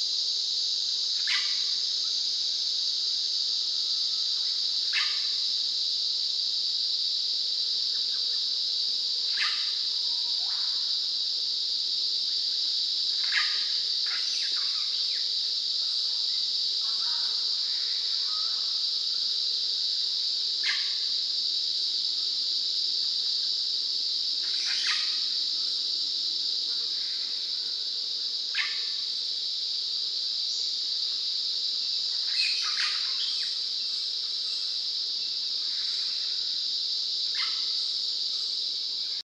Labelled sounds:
Tooth-billed Bowerbird (Scenopoeetes dentirostris)
- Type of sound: call